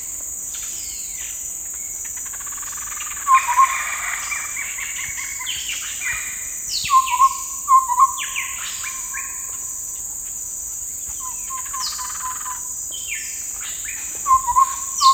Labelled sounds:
Chestnut-rumped Babbler (Stachyris maculata)